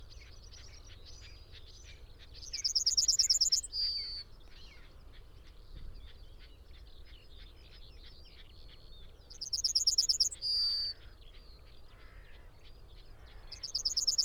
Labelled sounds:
Yellowhammer (Emberiza citrinella)
- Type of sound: song
- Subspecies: citrinella
- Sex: male
- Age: adult
- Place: Ryedale District, (near Helperthorpe), North Yorkshire, England, United Kingdom
- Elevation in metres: 90
- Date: 2020-03-09 06:25
- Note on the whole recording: Yellowhammer song ... parabolic with dpa 4060s to MixPre3 ... not filtered ... background noise